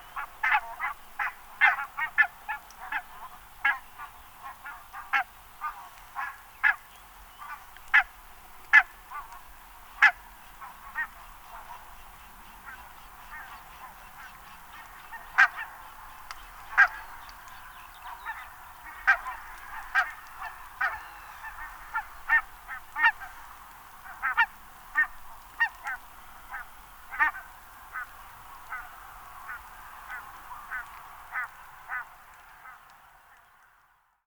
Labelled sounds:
Barnacle Goose (Branta leucopsis)
- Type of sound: flight call